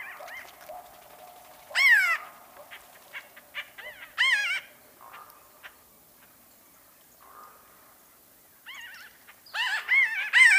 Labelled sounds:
Pinyon Jay (Gymnorhinus cyanocephalus)
- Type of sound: call